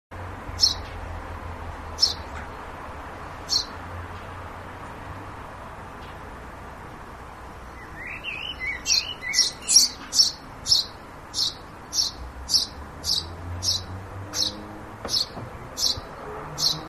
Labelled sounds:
Eurasian Tree Sparrow (Passer montanus)
- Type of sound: call
- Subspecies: montanus
- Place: Kastrup, Tårnby Municipality, Capital Region of Denmark, Denmark
- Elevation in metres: 10
- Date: 2015-06-27 10:00
- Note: calling at nest